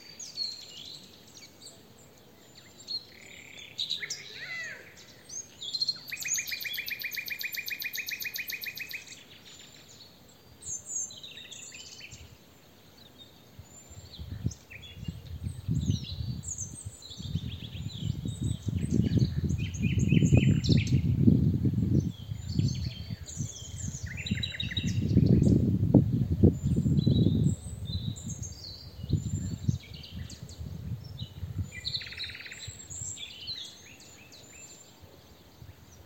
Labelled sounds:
Common Nightingale (Luscinia megarhynchos)
- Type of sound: song